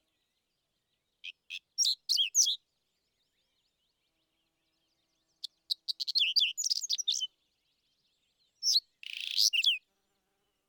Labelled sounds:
Whinchat (Saxicola rubetra)